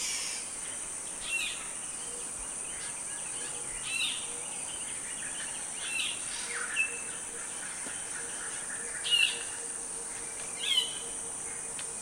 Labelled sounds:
Copper-tailed Starling (Hylopsar cupreocauda)
- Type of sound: call